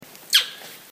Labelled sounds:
Boreal Owl (Aegolius funereus)
- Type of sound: call
- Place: Pacific Crest Trail north of Rainy Pass, Skagit County, Washington, United States
- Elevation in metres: 1820
- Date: 2012-09-26 21:30